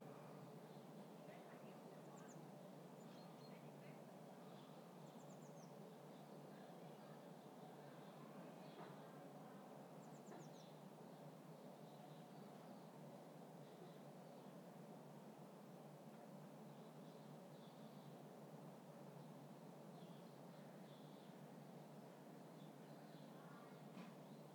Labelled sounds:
Common Chaffinch (Fringilla coelebs)
- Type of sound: call
- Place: diedorf, kursana..domizil..'haus vinzenz'/schwaben, bayern, Germany
- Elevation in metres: 500
- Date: 2023-03-01